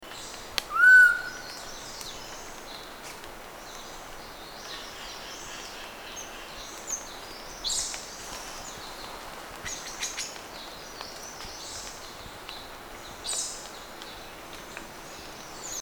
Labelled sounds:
Black Pitohui (Melanorectes nigrescens)
- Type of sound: song
- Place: Enga Province; Ambua, Papua New Guinea
- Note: Previously published on AVoCet as AV10545. Certainty: 100%. ID determined by: not specifically indicated; recordist normally sees birds recorded and indicates if any question; matches XC cuts. GPS: GPS